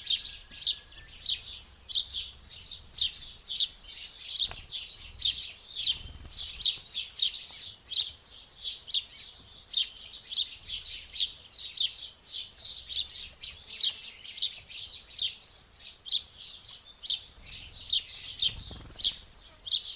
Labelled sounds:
House Sparrow (Passer domesticus)